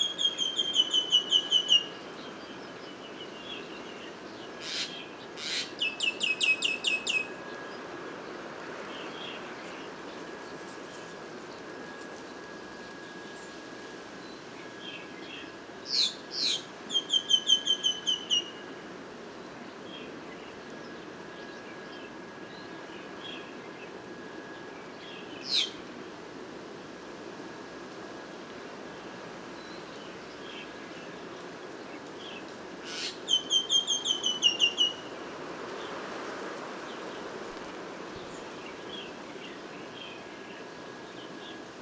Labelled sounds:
Common Myna (Acridotheres tristis)
- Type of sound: song